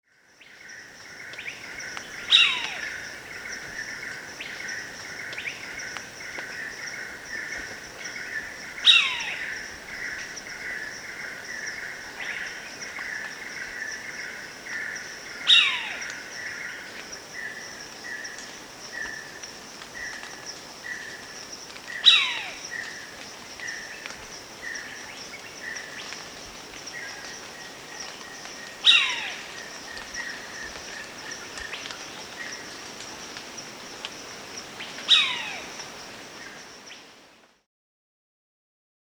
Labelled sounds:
Bar-bellied Pitta (Hydrornis elliotii)
- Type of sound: song
- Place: Cat Tien National Park, Cochinchina, Vietnam
- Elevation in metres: 370